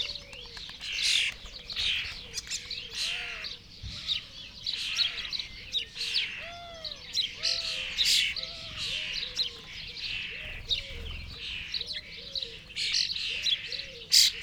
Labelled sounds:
Common Starling (Sturnus vulgaris)